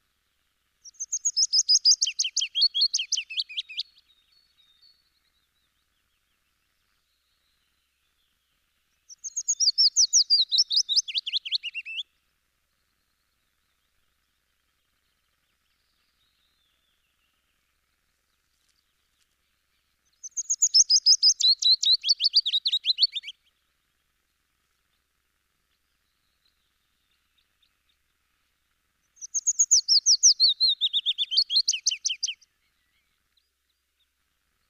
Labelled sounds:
Willow Warbler (Phylloscopus trochilus)
- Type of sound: song